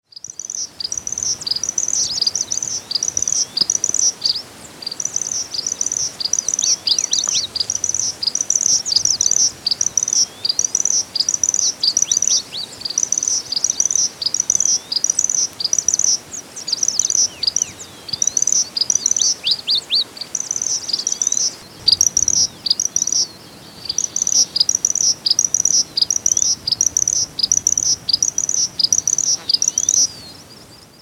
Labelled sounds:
Spotted Bush Warbler (Locustella thoracica)
- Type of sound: song
- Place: Omei Shan, China
- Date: 1995-05-31